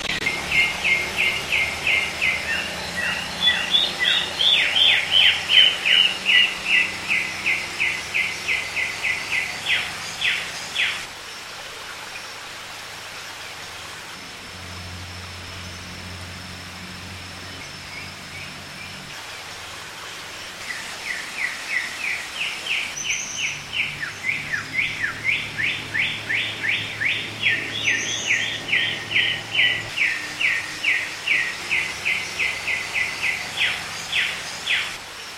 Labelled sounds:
Olive Tanager (Chlorothraupis frenata)
- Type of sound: song